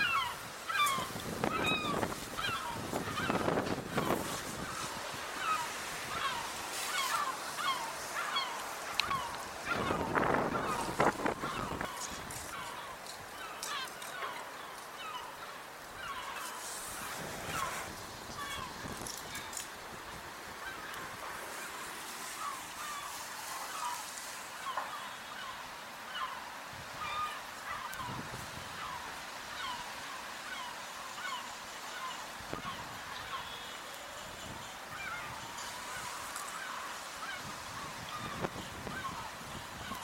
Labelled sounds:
Yellow-legged Gull (Larus michahellis)
- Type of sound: flight call